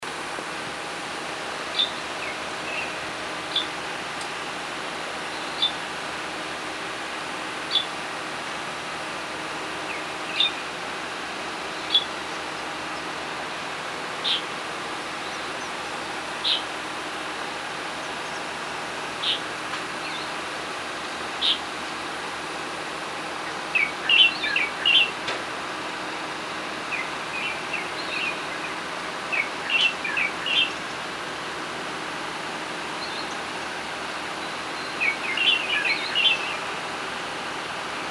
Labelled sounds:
Light-vented Bulbul (Pycnonotus sinensis)
- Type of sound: call, song
- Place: Titop Island, Cat Hai District, Hai Phong, Vietnam
- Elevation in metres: 10
- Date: 2013-04-28 06:00
- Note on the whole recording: Several seen from the boat along the limestone karsts. Recorded from the boat